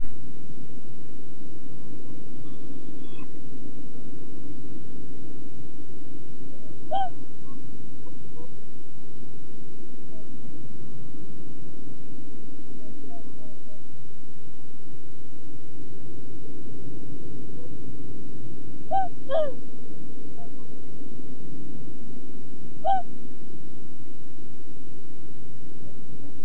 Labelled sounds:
Whooper Swan (Cygnus cygnus)
- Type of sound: call
- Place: Tacumshane, Wexford, County Wexford, Ireland
- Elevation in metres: 0
- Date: 2022-01-20 21:50